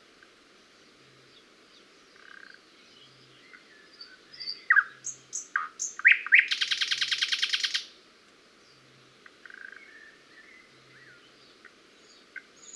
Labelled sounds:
Thrush Nightingale (Luscinia luscinia)
- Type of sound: song